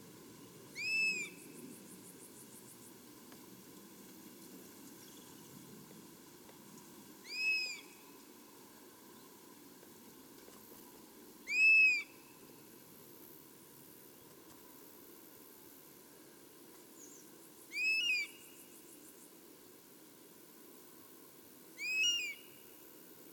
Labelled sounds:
European Honey Buzzard (Pernis apivorus)
- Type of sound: call
- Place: Raizeux, Yvelines, Île-de-France, France
- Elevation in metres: 130
- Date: 2021-08-21 13:00